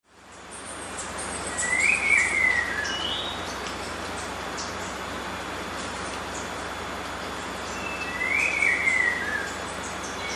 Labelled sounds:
Slate-colored Grosbeak (Saltator grossus)
- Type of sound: song
- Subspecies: grossus
- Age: adult
- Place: Cóndor Mirador road, El Pangui, Zamora Chinchipe, Ecuador
- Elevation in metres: 1500
- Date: 2019-08-09 10:00